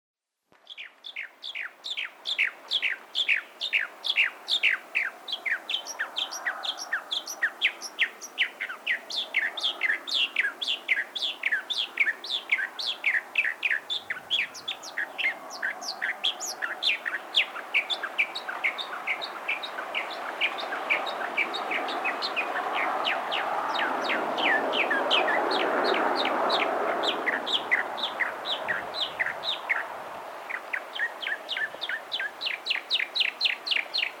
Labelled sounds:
Bahama Mockingbird (Mimus gundlachii)
- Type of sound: song
- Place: Central Eleuthera, Bahamas
- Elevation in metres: 10
- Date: 2008-04-22 12:00